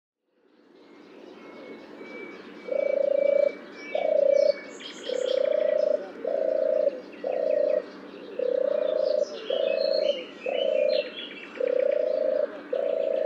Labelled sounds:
European Turtle Dove (Streptopelia turtur)
- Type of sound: song
- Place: Villars-les-Dombes, Ain, Rhône-Alpes, France
- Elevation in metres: 280
- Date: 2011-05-21